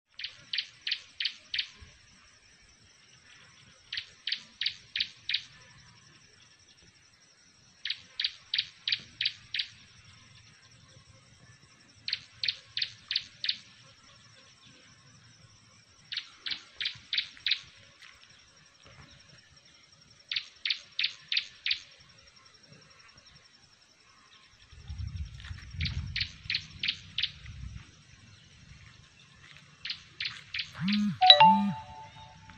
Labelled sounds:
Grey-backed Camaroptera (Camaroptera brevicaudata)
- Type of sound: song
- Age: adult
- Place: Mandegee farm, oloitoktok, Kenya
- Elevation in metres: 1500
- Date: 2020-11-25 14:48
- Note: bird high in middle branches